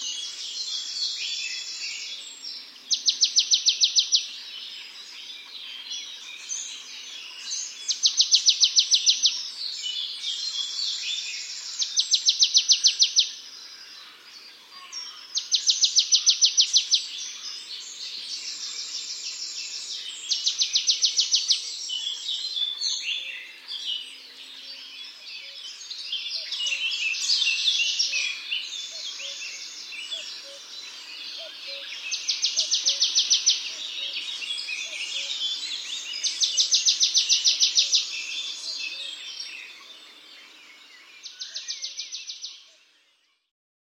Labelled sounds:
Marsh Tit (Poecile palustris)
- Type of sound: call